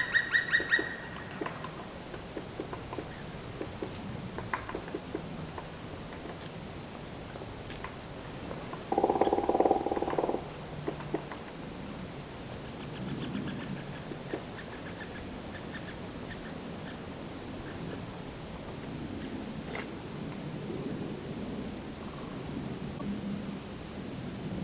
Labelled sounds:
Black Woodpecker (Dryocopus martius)